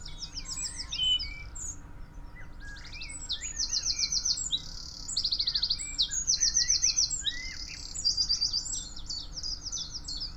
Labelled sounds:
Eurasian Wren (Troglodytes troglodytes)
- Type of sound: song